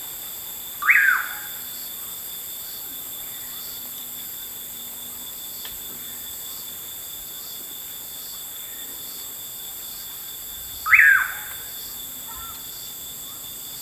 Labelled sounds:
Pauraque (Nyctidromus albicollis)
- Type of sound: song